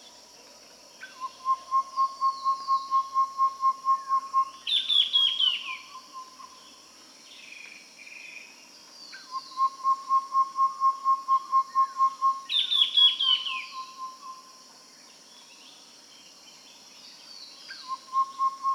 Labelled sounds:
Black-throated Babbler (Stachyris nigricollis)
- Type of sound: song